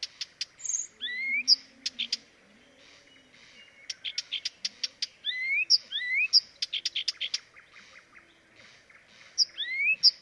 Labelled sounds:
Blyth's Reed Warbler (Acrocephalus dumetorum)
- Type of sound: song